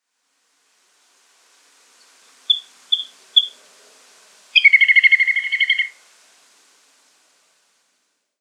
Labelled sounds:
Little Grebe (Tachybaptus ruficollis)
- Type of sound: flight call
- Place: Arnhem, Arnhem, Gelderland, Netherlands
- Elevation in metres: 10
- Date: 2019-07-16 02:59